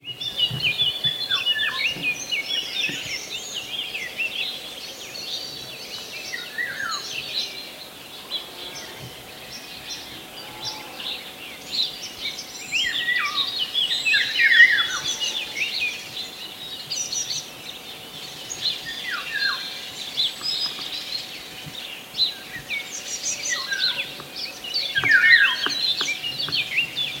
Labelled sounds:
Eurasian Golden Oriole (Oriolus oriolus)
- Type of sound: song
- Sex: male
- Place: Arrondissement du Blanc (near Lingé), Indre, Centre-Val de Loire, France
- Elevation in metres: 90
- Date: 2022-05-28 09:00